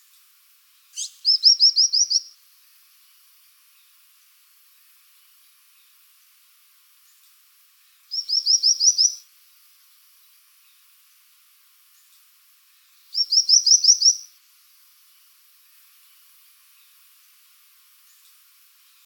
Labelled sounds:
Creamy-bellied Gnatcatcher (Polioptila lactea)
- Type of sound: song